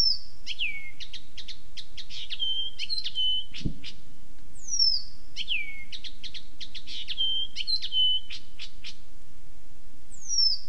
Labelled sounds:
Blyth's Reed Warbler (Acrocephalus dumetorum)
- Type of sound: song